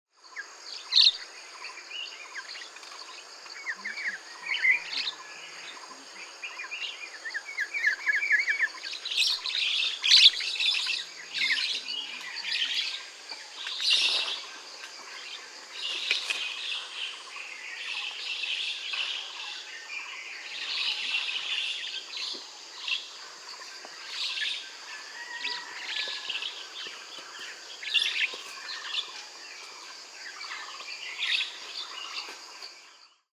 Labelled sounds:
Great Myna (Acridotheres grandis)
- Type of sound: call
- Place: River side, Nameri National Park, Assam, India
- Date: 2018-04-07 08:00